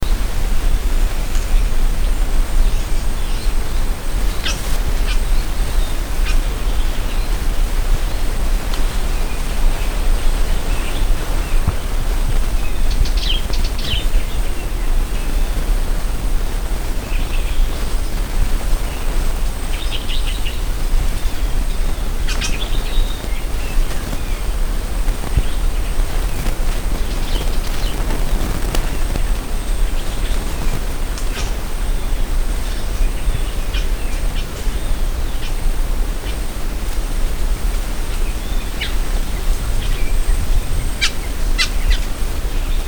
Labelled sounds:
Long-billed Bernieria (Bernieria madagascariensis)
- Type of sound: call, wing noise
- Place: Northeast Montagne des Français, Madagascar
- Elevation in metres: 140
- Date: 2021-06-22 08:45